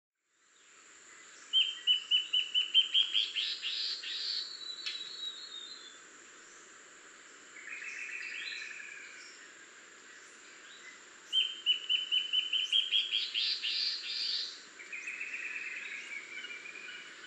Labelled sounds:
Guianan Warbling Antbird (Hypocnemis cantator)
- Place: Mozeskreek area, W Suriname, Suriname
- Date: 2014-03-10 10:00